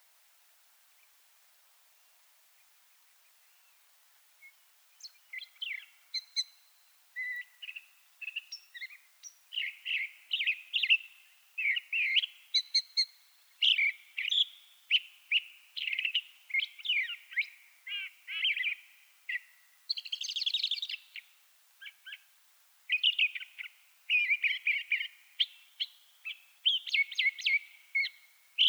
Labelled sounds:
Crissal Thrasher (Toxostoma crissale)
- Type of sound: song